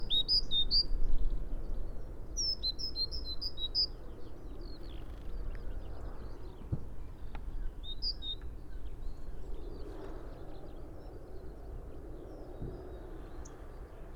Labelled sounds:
Great Tit (Parus major)
- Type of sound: call
- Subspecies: newtoni
- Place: Ryedale District (near Weaverthorpe), North Yorkshire, England, United Kingdom
- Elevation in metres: 110
- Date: 2018-03-14 07:11